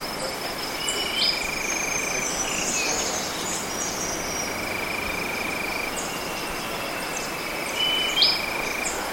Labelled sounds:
Peruvian Tyrannulet (Zimmerius viridiflavus)
- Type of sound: song
- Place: Affluente area, San Martin, Peru
- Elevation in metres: 1200
- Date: 2014-05-18 10:00